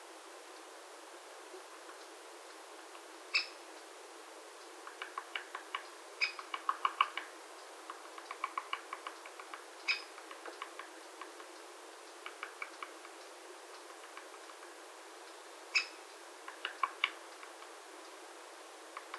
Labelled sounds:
Great Spotted Woodpecker (Dendrocopos major)